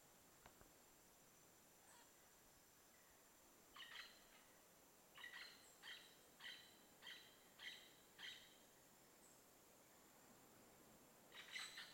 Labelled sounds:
Southern Mealy Amazon (Amazona farinosa)
- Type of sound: song